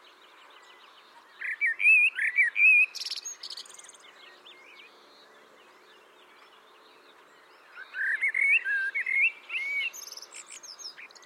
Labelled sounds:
Common Blackbird (Turdus merula)
- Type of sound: song
- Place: Verona, Verona, Veneto, Italy
- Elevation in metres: 160
- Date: 2014-04-05 09:00